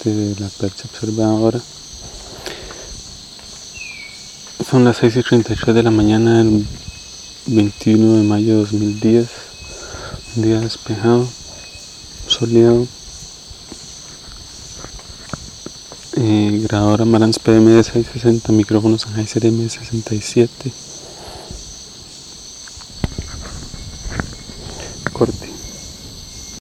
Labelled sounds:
Long-billed Hermit (Phaethornis longirostris)